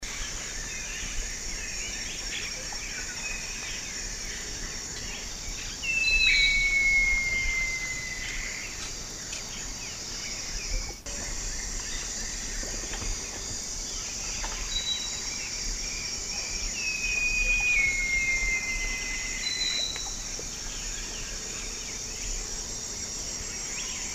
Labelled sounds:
Great Jacamar (Jacamerops aureus)
- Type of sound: song
- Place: Sacha Lodge, Rio Napo, Orellana, Ecuador
- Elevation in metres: 100
- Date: 2002-03-26